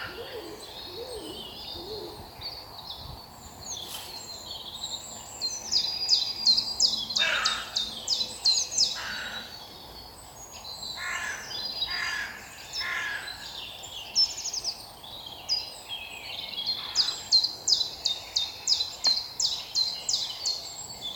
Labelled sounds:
Common Chiffchaff (Phylloscopus collybita)
- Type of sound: song